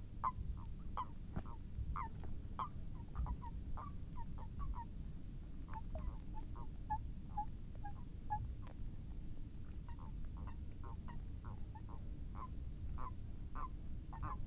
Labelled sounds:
Common Toad (Bufo bufo)
- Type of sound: advertisement call